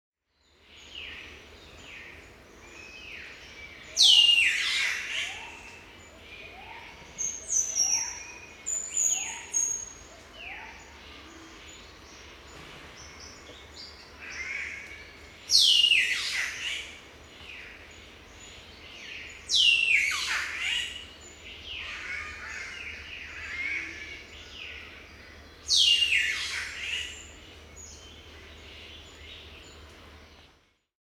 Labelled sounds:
Spotted Catbird (Ailuroedus maculosus)
- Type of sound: song
- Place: Wooroonooran, Tablelands Regional, Queensland, Australia
- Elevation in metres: 700
- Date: 2020-01-18 08:00